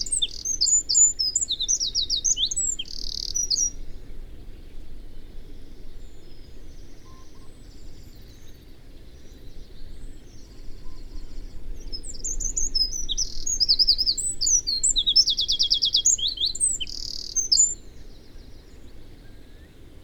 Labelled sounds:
Eurasian Wren (Troglodytes troglodytes)
- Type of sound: song